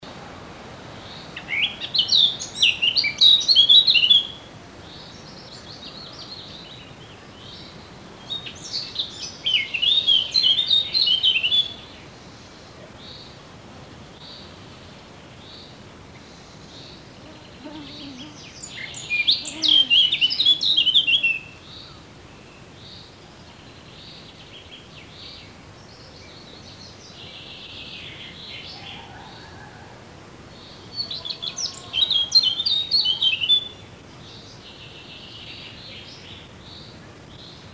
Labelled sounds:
Eurasian Blackcap (Sylvia atricapilla)
- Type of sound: song
- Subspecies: atricapilla
- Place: Sweden Hallands Väderö, Sweden
- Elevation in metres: 10
- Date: 2009-05-30 11:35